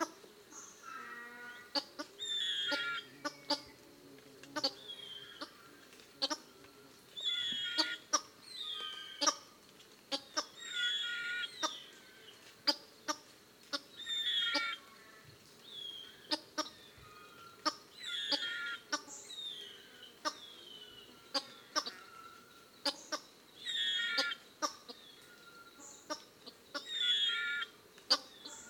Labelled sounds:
Ocellated Turkey (Meleagris ocellata)
- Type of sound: call